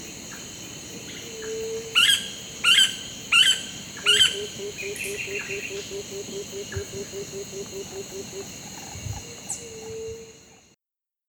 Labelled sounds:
Beautiful Woodpecker (Melanerpes pulcher)
- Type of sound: call
- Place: Rio Claro, Doradal, Antioquia, Colombia
- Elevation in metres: 400
- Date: 2018-07-15 11:00